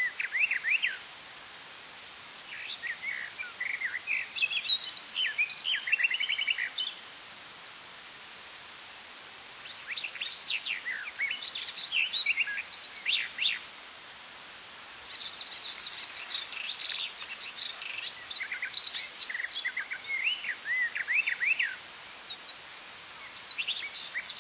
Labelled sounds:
Garden Warbler (Sylvia borin)
- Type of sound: song